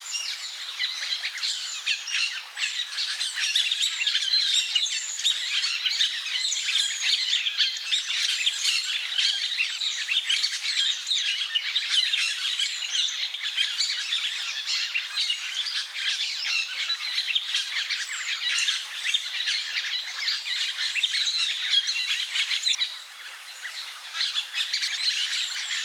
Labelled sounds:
Black Bulbul (Hypsipetes leucocephalus)
- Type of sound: call
- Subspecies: psaroides
- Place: Godaveri, central region, Nepal
- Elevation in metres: 1600
- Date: 1987-01-19 13:30
- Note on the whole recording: calls of flock of c 20 birds